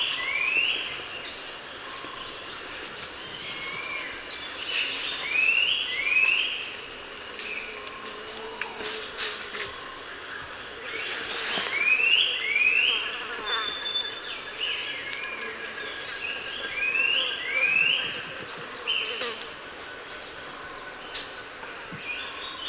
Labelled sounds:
Honeyguide Greenbul (Baeopogon indicator)
- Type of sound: call